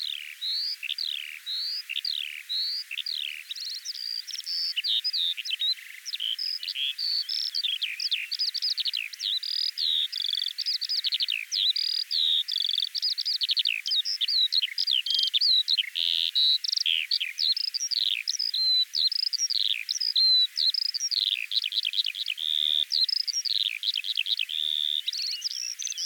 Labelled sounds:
Eurasian Skylark (Alauda arvensis)
- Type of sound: song